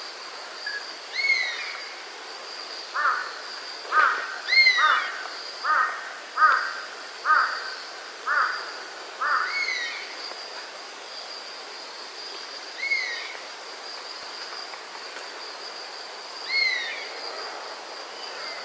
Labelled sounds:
Crested Honey Buzzard (Pernis ptilorhynchus)
- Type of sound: call